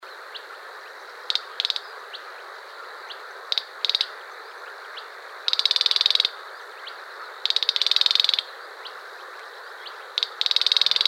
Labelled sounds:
Baillon's Crake (Zapornia pusilla)
- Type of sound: song
- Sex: male
- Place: Skoszewo, Powiat kamieński, Zachodniopomorskie, Poland
- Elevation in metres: 20
- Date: 2022-06-08 00:30
- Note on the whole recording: indicative location